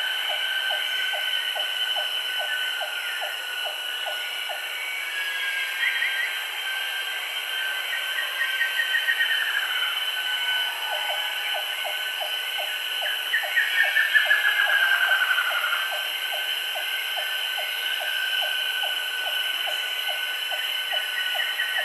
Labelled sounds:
Scarlet-rumped Trogon (Harpactes duvaucelii)
- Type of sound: song